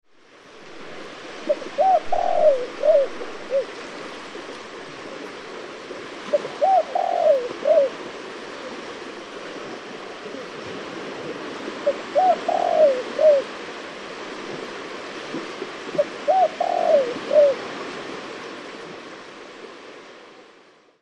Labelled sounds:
Spotted Dove (Spilopelia chinensis)
- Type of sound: song
- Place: Caqalai Island, Fiji
- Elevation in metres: 1
- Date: 2012-06-12 16:33
- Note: Natural vocalisation. Bird singing in mid strata of a patch of palms and trees.Recording equipment: Telinga Pro 7 stereo dat mic, sound devices 702